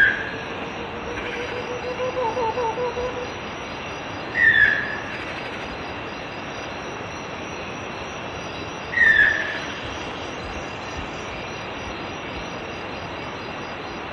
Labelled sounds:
Scaled Antpitta (Grallaria guatimalensis)
- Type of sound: song